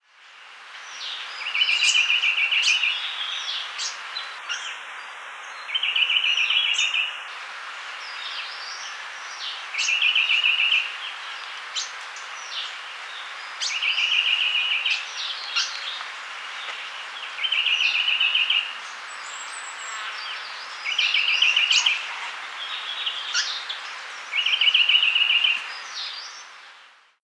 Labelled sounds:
White-tailed Nuthatch (Sitta himalayensis)
- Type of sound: song
- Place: Lalitpur (near Godawari), Bagmati, Central Development Region, Nepal
- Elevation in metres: 2175
- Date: 2023-03-26 09:41